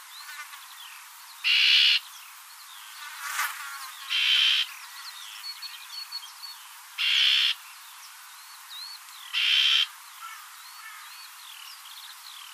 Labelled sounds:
Common Whitethroat (Curruca communis)
- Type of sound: alarm call